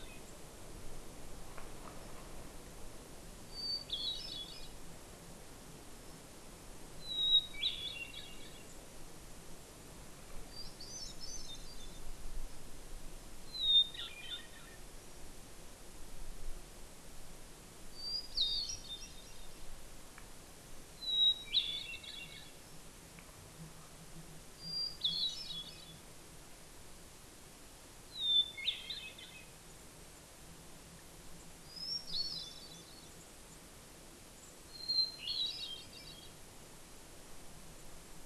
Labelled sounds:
Hermit Thrush (Catharus guttatus)
- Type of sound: song